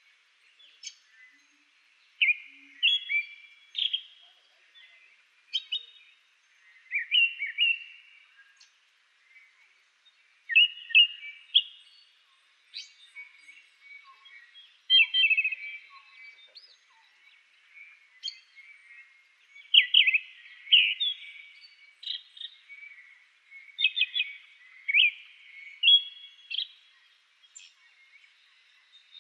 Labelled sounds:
Black Thrush (Turdus infuscatus)
- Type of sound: song